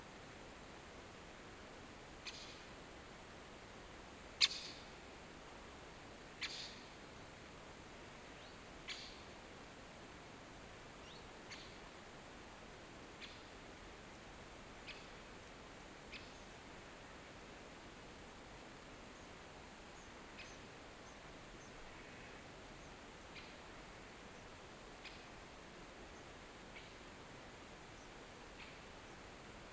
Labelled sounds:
Great Spotted Woodpecker (Dendrocopos major)
- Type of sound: call
- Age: adult
- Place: Dubrava, Brescki rajon, Brest Region, Belarus
- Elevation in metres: 160
- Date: 2021-09-12 07:22
- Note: Is it a Great Spotted Woodpecker?